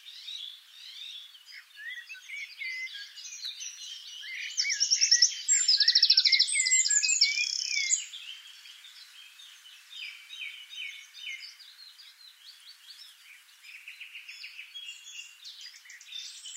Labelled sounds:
Eurasian Wren (Troglodytes troglodytes)
- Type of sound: song